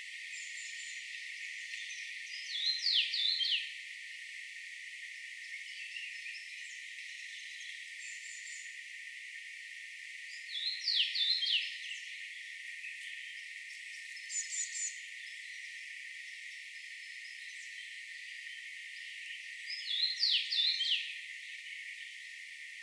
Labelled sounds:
Common Rosefinch (Carpodacus erythrinus)
- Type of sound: song